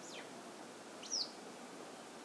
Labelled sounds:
Western Yellow Wagtail (Motacilla flava)
- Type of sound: call, flight call
- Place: Knott End-on-Sea, Fylde, Lancashire, England, United Kingdom
- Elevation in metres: 0
- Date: 2018-04-14 14:11